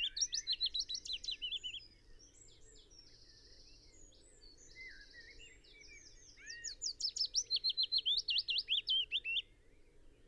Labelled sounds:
Willow Warbler (Phylloscopus trochilus)
- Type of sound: song